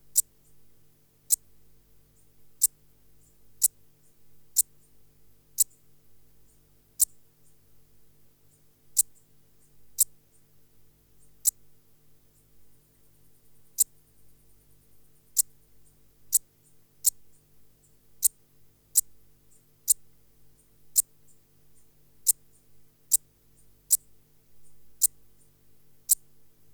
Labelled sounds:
Epirus Marbled Bush-cricket (Eupholidoptera epirotica)
- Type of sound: calling song